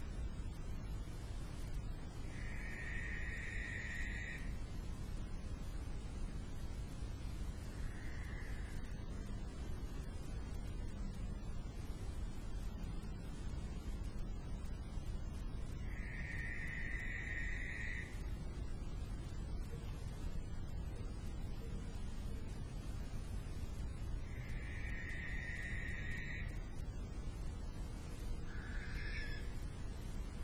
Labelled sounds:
Western Barn Owl (Tyto alba)